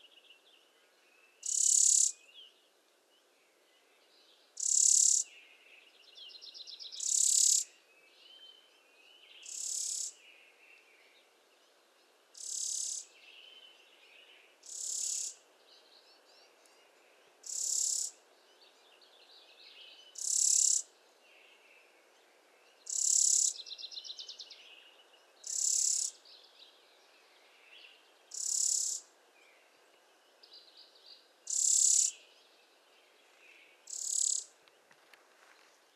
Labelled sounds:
Crescent-chested Warbler (Oreothlypis superciliosa)
- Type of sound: song